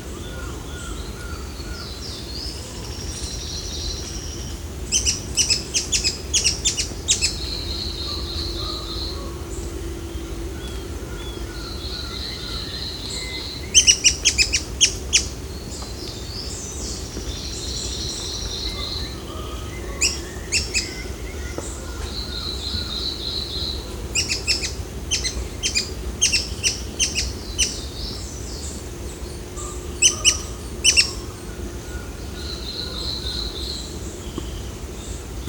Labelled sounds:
White-throated Spadebill (Platyrinchus mystaceus)
- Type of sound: call